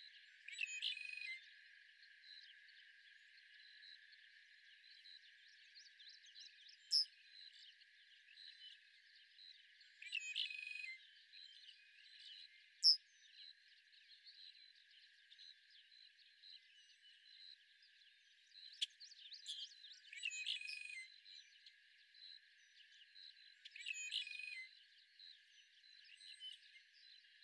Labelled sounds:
Red-winged Blackbird (Agelaius phoeniceus)
- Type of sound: song